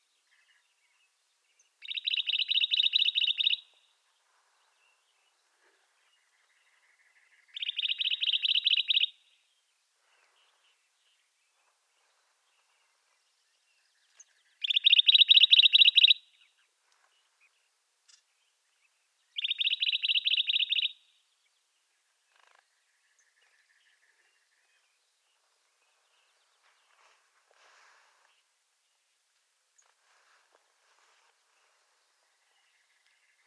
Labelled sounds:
Juniper Titmouse (Baeolophus ridgwayi)